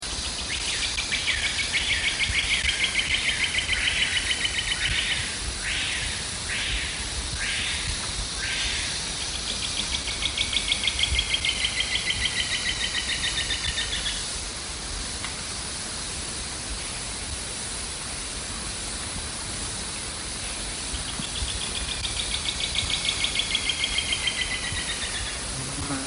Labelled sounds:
Elegant Woodcreeper (Xiphorhynchus elegans)
- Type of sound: song
- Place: Tuichi-Hondo, 30 km se of Chalalan; Madidi NP, La Paz, Bolivia
- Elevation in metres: 350
- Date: 2001-02-21 18:01